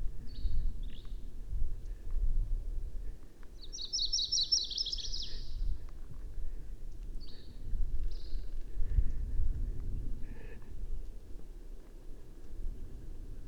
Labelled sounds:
Virginia's Warbler (Leiothlypis virginiae)
- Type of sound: song